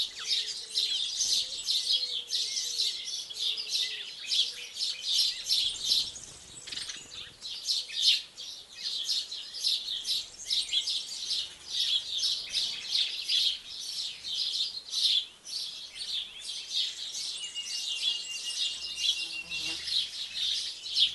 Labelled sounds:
House Sparrow (Passer domesticus)